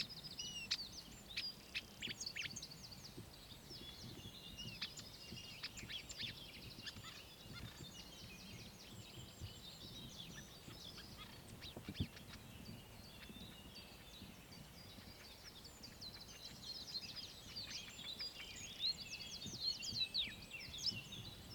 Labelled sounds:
Marsh Warbler (Acrocephalus palustris)
- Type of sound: song